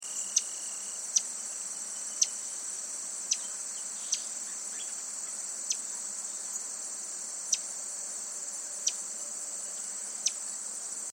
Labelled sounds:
Palm Warbler (Setophaga palmarum)
- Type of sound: call
- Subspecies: palmarum
- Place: Huntingdon Valley, PA, United States
- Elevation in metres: 50
- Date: 2010-10-02